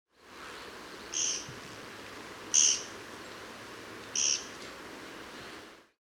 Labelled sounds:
Japanese Pygmy Woodpecker (Yungipicus kizuki)
- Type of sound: call
- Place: Karuizawa forest, Nagano Prefecture, Japan
- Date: 2015-05-17 17:00